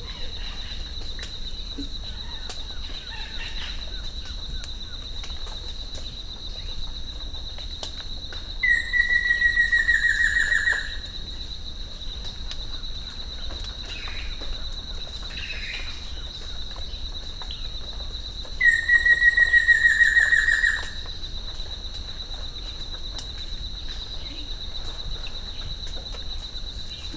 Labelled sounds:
Mayan Antthrush (Formicarius moniliger)
- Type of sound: song